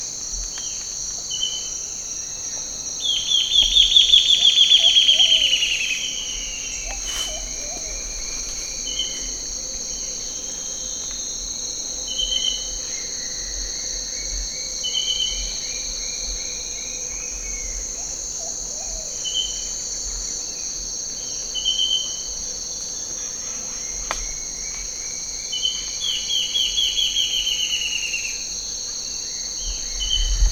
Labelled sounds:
Duida Woodcreeper (Lepidocolaptes duidae)
- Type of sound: song
- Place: INIA. Km 25 carretera Iquitos Nauta, Peru
- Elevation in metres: 130
- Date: 2019-07-10 08:30
- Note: Se observó a dos individuos desplazándose por el dosel del bosque sobre arena blanca aproximadamente a 25 m de altura en el km 25 de la carretera Iquitos-Nauta, Reserva Nacional Allpahuayo Mishana